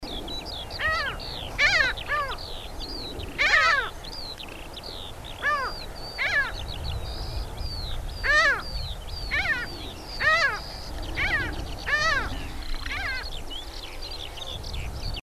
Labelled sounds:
Mediterranean Gull (Ichthyaetus melanocephalus)
- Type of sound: flight call
- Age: adult, juvenile
- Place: Gramborough Hill, Norfolk, England, United Kingdom
- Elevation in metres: 10
- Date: 2021-06-05 07:07